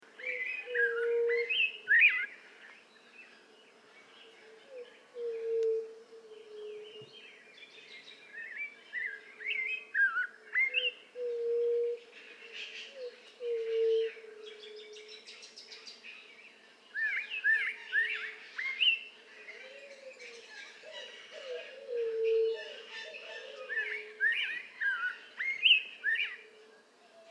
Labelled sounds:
White-tipped Dove (Leptotila verreauxi)
- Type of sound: song
- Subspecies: angelica
- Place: Cañón Cieneguilla, Alamos, Sonora, MX, Mexico
- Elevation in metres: 500
- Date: 2019-07-25 07:01
- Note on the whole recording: a.k.a. L. v. santiago